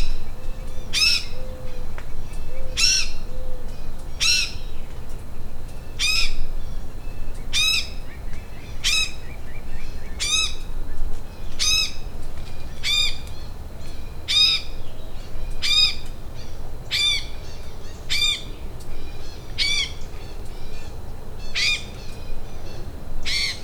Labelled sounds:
Grey Catbird (Dumetella carolinensis)
- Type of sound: call